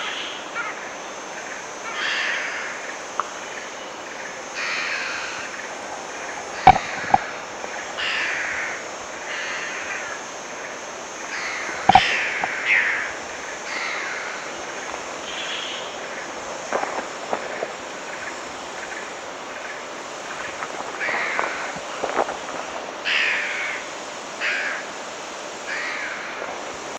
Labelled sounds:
Bornean Bristlehead (Pityriasis gymnocephala)
- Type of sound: call